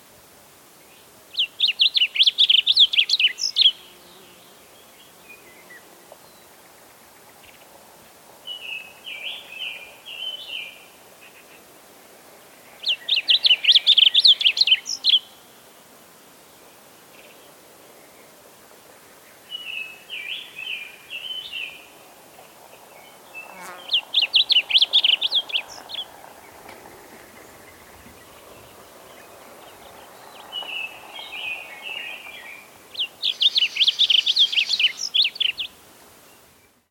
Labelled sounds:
Blue Grosbeak (Passerina caerulea)
- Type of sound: song